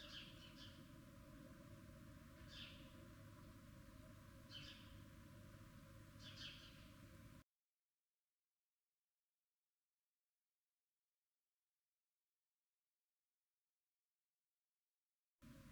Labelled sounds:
House Sparrow (Passer domesticus)